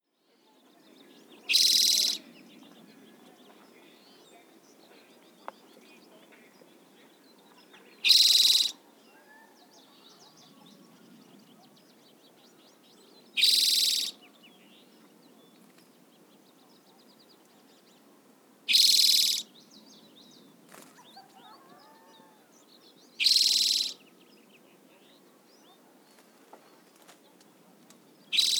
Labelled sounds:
Spotted Towhee (Pipilo maculatus)
- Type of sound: song
- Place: Rancho Palos Verdes, California, Portuguese Bend Reserve, United States
- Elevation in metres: 280
- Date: 2018-04-28 7:42